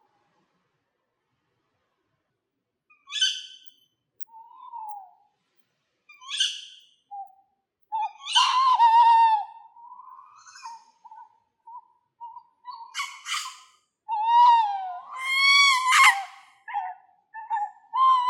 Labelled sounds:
Tawny Owl (Strix aluco)